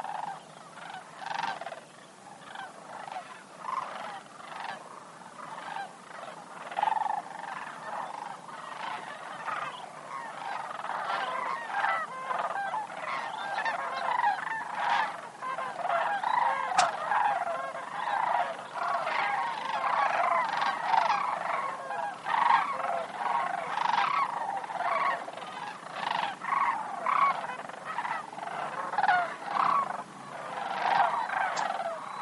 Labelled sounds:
Sandhill Crane (Antigone canadensis)
- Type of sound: call